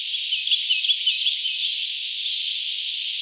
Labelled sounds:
Blue-grey Gnatcatcher (Polioptila caerulea)
- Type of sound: song
- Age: adult
- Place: Norman, Cleveland County, Oklahoma, United States
- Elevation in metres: 340
- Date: 2020-05-02 08:30
- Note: High pass filtered (3,000 Hz respectively, 48 dB), and amplified to new peak amplitude of 0.0 in Audacity. Recording equipment: Marantz Solid State Recorder PMD561, Sennheiser Shotgun Microphone MKE 600